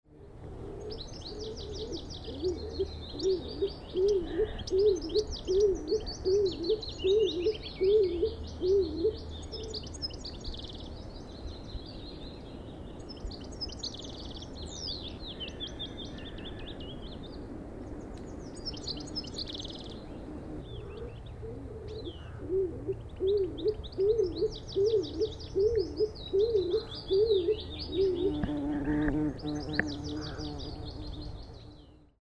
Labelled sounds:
Stock Dove (Columba oenas)
- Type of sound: song
- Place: Knockentiber-Springside disused railwayline, United Kingdom
- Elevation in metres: 30
- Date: 2017-04-18 11:53